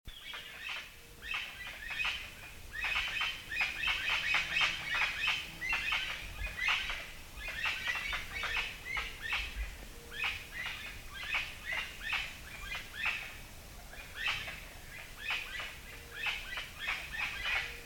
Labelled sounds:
Colombian Chachalaca (Ortalis columbiana)
- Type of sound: call
- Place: Vereda Los Bohíos, Hacienda Tintiná, Cuenca río Tapias, Guadual y borde de cañada, Colombia
- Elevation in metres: 830
- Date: 2002-03-05